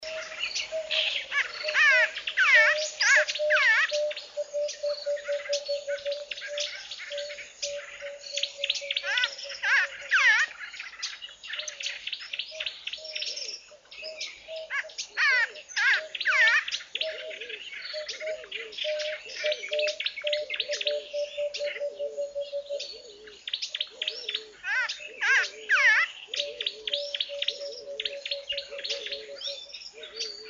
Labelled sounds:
Yellow-bellied Greenbul (Chlorocichla flaviventris)
- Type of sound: call
- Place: South Luangwa National Park Mushilashi, Zambia
- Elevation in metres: 510
- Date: 2006-01-27 06:00